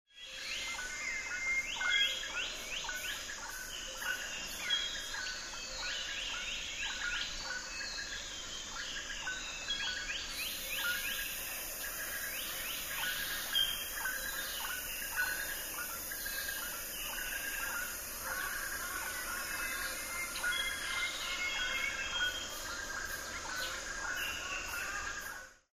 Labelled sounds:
Chestnut Wattle-eye (Platysteira castanea)
- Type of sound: call
- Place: Mabira forest, Uganda
- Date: 2022-06-13 09:00